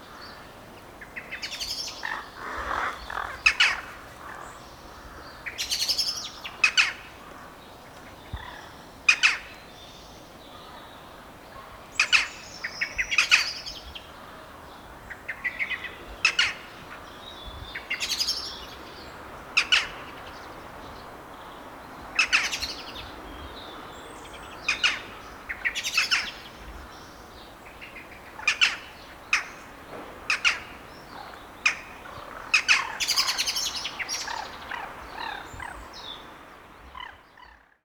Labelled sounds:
Western Jackdaw (Coloeus monedula)
- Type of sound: call
- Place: Brno, Brno-City District, South Moravian Region, Czech Republic
- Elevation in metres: 280
- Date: 2022-11-17 09:30